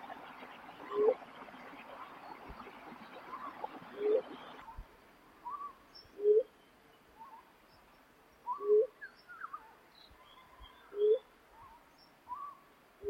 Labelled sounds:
Wetar Ground Dove (Pampusana hoedtii)
- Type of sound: song